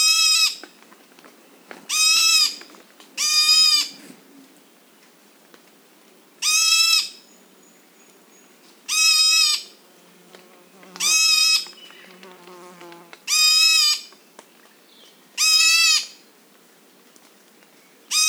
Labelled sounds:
Black Bulbul (Hypsipetes leucocephalus)
- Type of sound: call